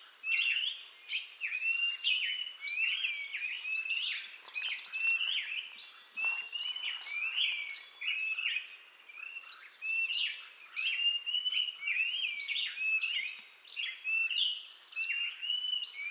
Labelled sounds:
Greater Pewee (Contopus pertinax)
- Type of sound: dawn song